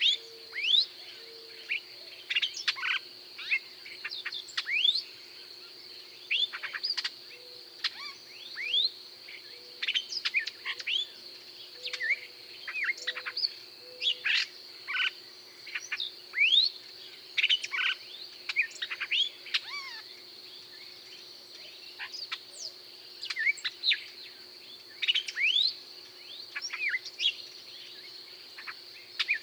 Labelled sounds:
Hooded Oriole (Icterus cucullatus)
- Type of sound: dawn song